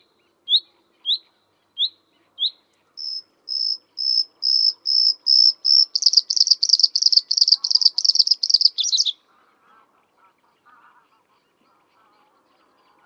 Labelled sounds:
Bluethroat (Luscinia svecica)
- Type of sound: song